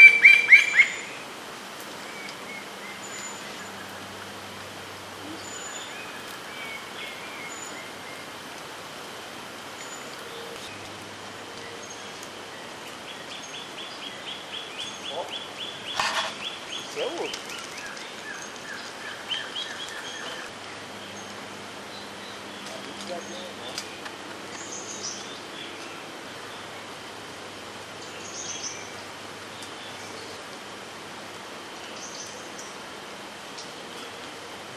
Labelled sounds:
Cream-colored Woodpecker (Celeus flavus)
- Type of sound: song